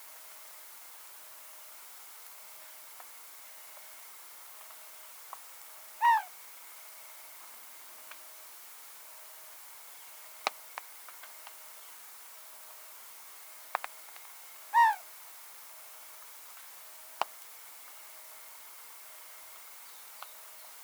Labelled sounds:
Long-whiskered Owlet (Xenoglaux loweryi)
- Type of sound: song